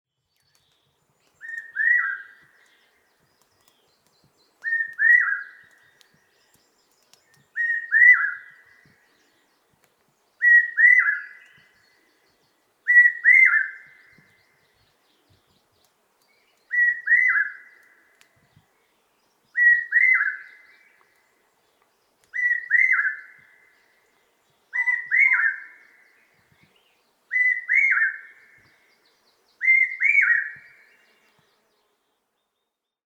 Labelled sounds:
Large Hawk-Cuckoo (Hierococcyx sparverioides)
- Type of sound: song
- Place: Da'anshan, Beijing, Beijing Shi, China
- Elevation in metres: 1000
- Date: 2020-06-01 06:30